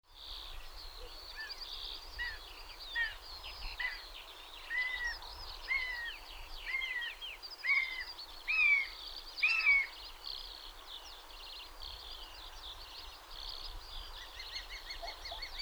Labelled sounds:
Eurasian Jay (Garrulus glandarius)
- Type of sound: call
- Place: Gmina Szreńsk (near Ostrów), mławski, mazowieckie, Poland
- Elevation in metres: 110
- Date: 2017-04-24 06:30